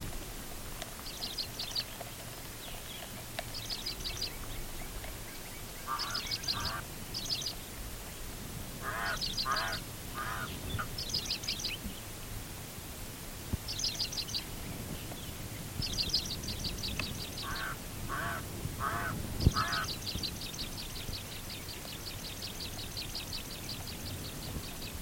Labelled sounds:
African Pipit (Anthus cinnamomeus)
- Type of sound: flight call
- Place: Grahamstown, Western District, Eastern Cape, South Africa
- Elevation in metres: 480
- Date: 2016-04-03 11:30
- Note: Bird seen calling while displaying in the air